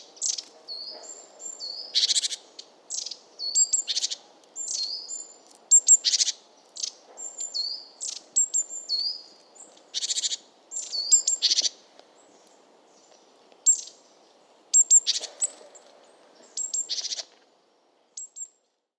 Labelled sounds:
Great Tit (Parus major)
- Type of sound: song